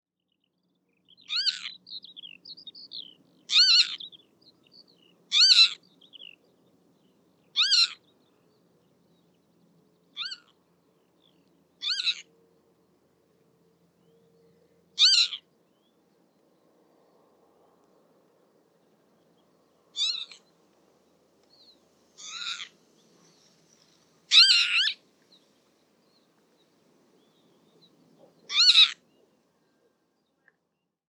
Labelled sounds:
Northern Lapwing (Vanellus vanellus)
- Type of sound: alarm call
- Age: adult
- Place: Daviaud lim023, France
- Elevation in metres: 0
- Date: 2023-04-24 10:56